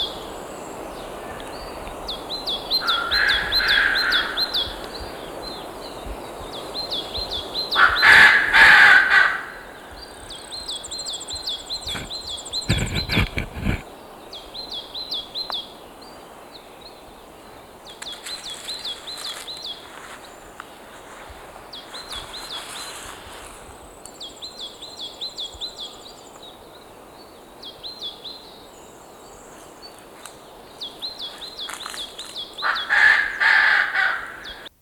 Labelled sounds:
Koklass Pheasant (Pucrasia macrolopha)
- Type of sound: call, song
- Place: Great Himalayan NP, Himachal Pradesh, India
- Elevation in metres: 3000
- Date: 2003-04-04 12:30
- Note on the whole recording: 34 monals in the ara